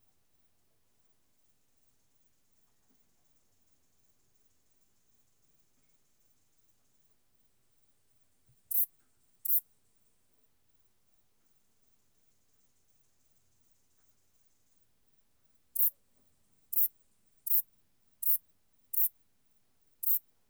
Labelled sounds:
Ephippiger diurnus
- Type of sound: calling song